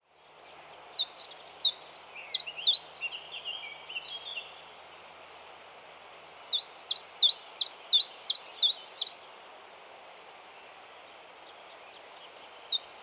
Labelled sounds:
Common Chiffchaff (Phylloscopus collybita)
- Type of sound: song
- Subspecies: collybita
- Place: Montfort-sur-Boulzane, Aude, Occitanie, France
- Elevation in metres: 1100
- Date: 2021-05-09 11:35